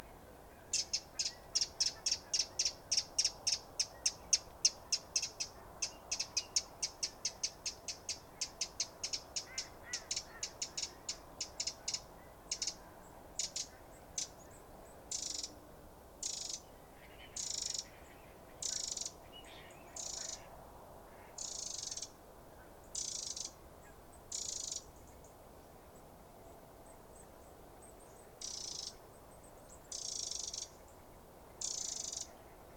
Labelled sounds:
Eurasian Wren (Troglodytes troglodytes)
- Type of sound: call
- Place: Hensies, Hainaut, Wallonie, Belgium
- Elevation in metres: 20
- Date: 2020-11-26 10:30
- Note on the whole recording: Telinga Pro 5 + Mixpre 3, HP Filter 1000Hz -6dB. Bird at 5mt calling due to another Troglodytes troglodytes was just arrive nearby. Traffic noise